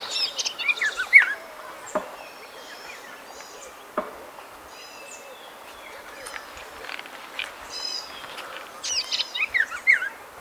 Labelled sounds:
African Hill Babbler (Sylvia abyssinica)
- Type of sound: song
- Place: Wondo Genet, Ethiopia
- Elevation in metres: 2100
- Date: 2011-01-31 07:10